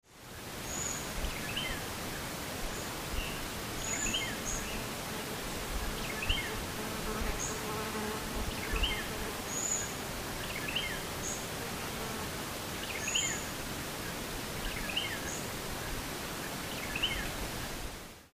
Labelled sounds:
White-bellied Wren (Uropsila leucogastra)
- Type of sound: Song
- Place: Lamanai Outpost Lodge, Belize
- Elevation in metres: 20
- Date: 2011-03-28